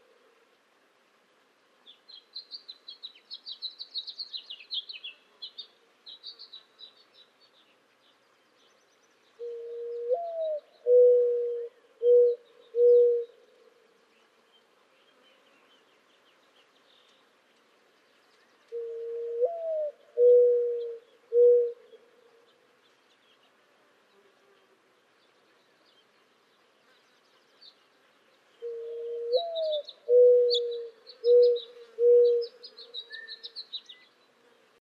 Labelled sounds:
Mourning Dove (Zenaida macroura)
- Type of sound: song